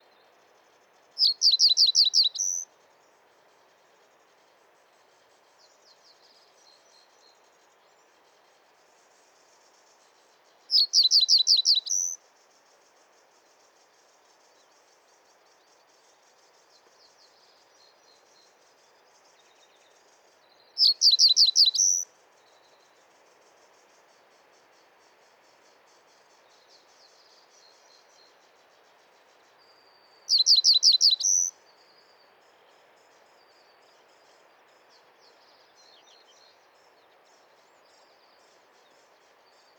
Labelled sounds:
Common Reed Bunting (Emberiza schoeniclus)
- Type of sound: song
- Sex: male
- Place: Druridge, Northumberland, England, United Kingdom
- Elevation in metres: 0
- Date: 2007-06-01 06:00
- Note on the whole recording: (background surf)